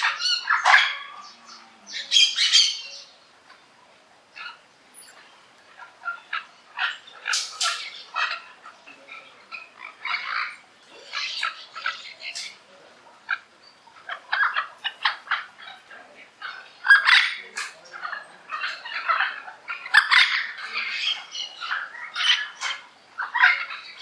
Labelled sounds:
Orange-winged Amazon (Amazona amazonica)
- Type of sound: song